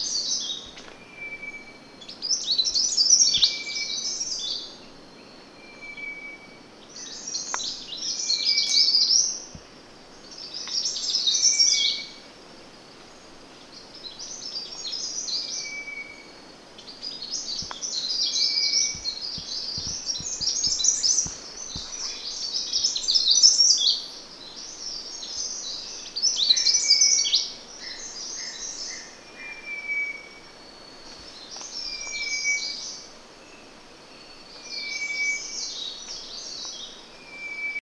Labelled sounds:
Island Leaf Warbler (Phylloscopus poliocephalus)
- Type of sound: song